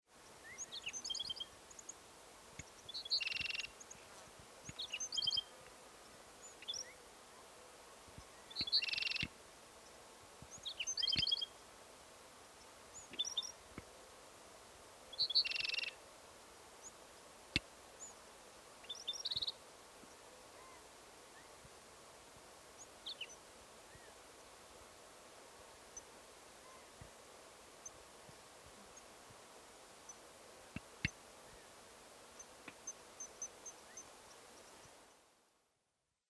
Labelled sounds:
Black-throated Sparrow (Amphispiza bilineata)
- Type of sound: song, whisper song
- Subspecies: deserticola
- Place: Near confluence of Salt & Verde Rivers, Maricopa County, Arizona, United States
- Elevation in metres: 400
- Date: 2009-04-06 18:27